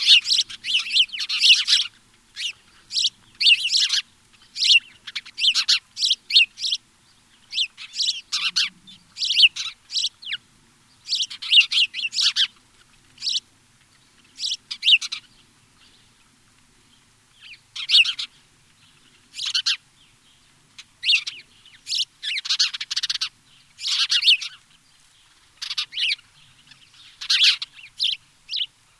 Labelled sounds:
House Sparrow (Passer domesticus)
- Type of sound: song